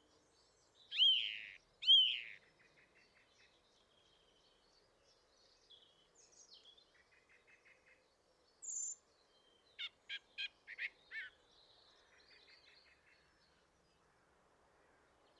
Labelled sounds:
Song Thrush (Turdus philomelos)